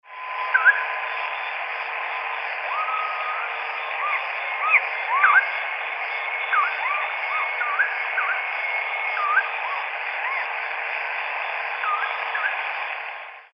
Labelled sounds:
Short-tailed Nighthawk (Lurocalis semitorquatus)
- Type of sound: song
- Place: Santa Ines, San Rafael, Itapua, Paraguay
- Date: 2001-11-20